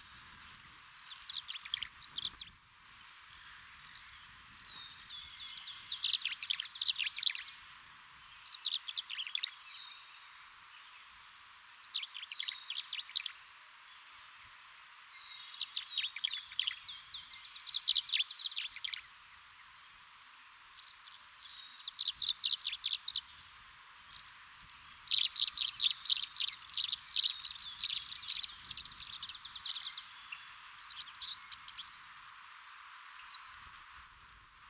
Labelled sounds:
Tree Swallow (Tachycineta bicolor)
- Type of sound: call